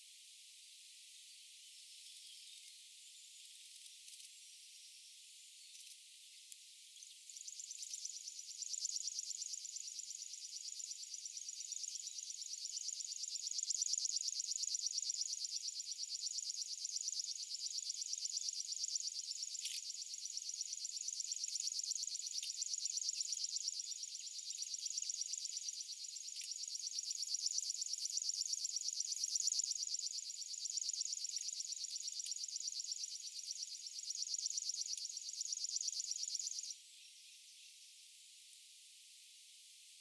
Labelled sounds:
River Warbler (Locustella fluviatilis)
- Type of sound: song